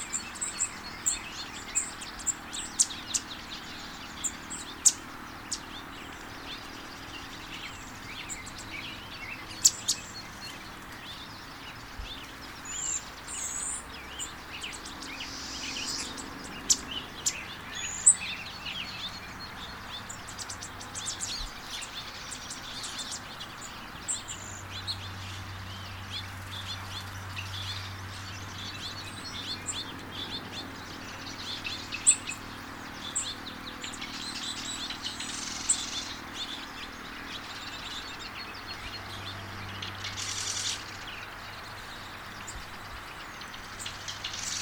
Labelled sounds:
American Yellow Warbler (Setophaga aestiva)